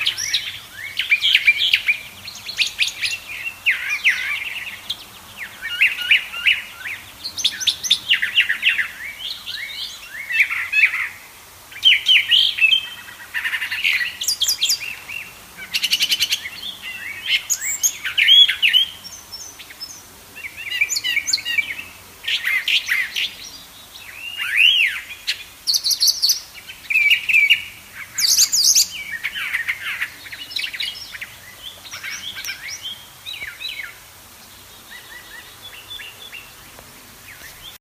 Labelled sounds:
Brown Thrasher (Toxostoma rufum)
- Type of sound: song